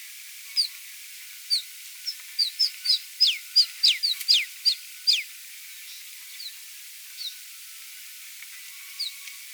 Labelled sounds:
Striated Babbler (Argya earlei)
- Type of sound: call
- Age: adult
- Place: Tinsukia (near Erasuti N.C.), Upper Assam Division, Assam, India
- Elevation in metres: 140
- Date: 2024-02-09 16:30
- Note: calls of a small group